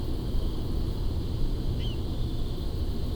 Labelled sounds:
Rose-breasted Grosbeak (Pheucticus ludovicianus)
- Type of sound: nocturnal flight call
- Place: Elkins Park, PA, United States
- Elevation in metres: 60
- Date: 2023-09-22 03:45